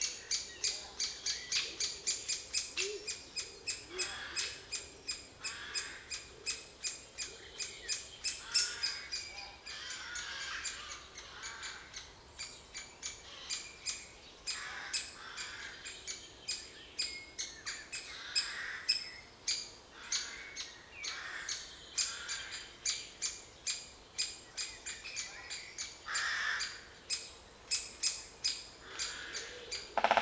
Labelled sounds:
Great Spotted Woodpecker (Dendrocopos major)